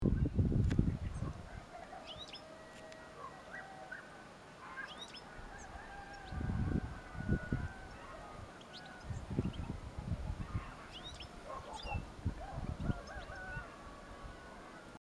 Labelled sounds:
European Goldfinch (Carduelis carduelis)
- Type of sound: song
- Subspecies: carduelis
- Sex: male
- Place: Toky, Pidvolochys'kyi district, Ternopil's'ka oblast, Ukraine
- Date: 2017-03-14 13:46